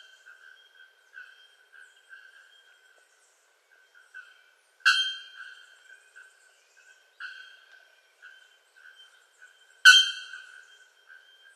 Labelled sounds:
Bare-throated Bellbird (Procnias nudicollis)